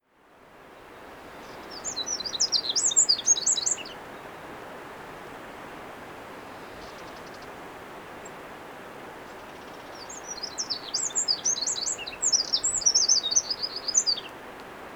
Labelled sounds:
Eurasian Wren (Troglodytes troglodytes)
- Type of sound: song
- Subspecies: kabylorum
- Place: Tinja, Gouvernorat de Bizerte, Tunisia
- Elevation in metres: 50
- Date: 2015-05-12 15:00